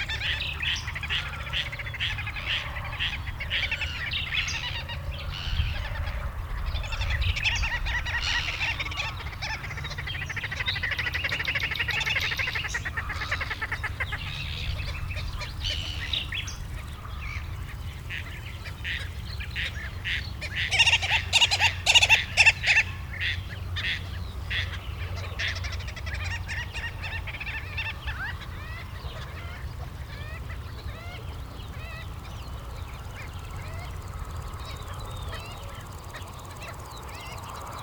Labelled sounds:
Gull-billed Tern (Gelochelidon nilotica)
- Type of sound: call